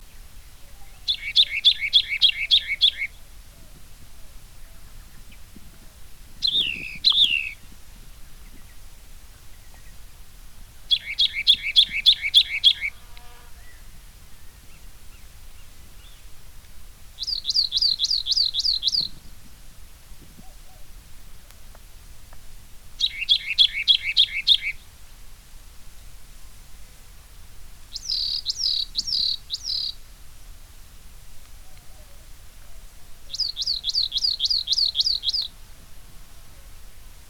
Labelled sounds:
Rock Wren (Salpinctes obsoletus)
- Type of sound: song
- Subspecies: neglectus
- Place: Teotitlan, Oaxaca, Mexico
- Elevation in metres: 1500
- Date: 2001-03-21 11:00
- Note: ID certainty 100%. (Archiv. tape 126 side A track 17 seq. A)